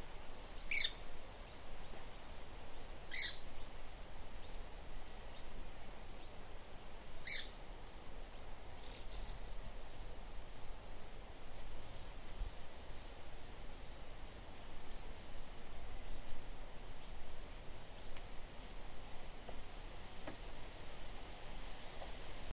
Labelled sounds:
White-bearded Manakin (Manacus manacus)
- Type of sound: call